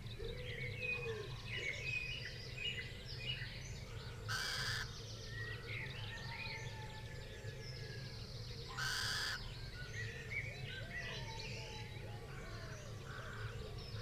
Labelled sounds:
Little Owl (Athene noctua)
- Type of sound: call